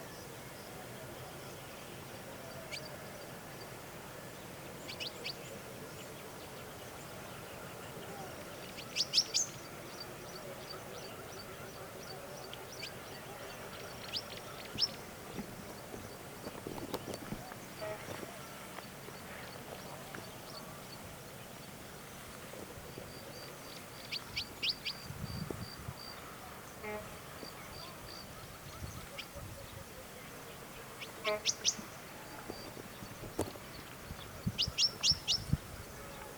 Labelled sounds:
Pin-tailed Whydah (Vidua macroura)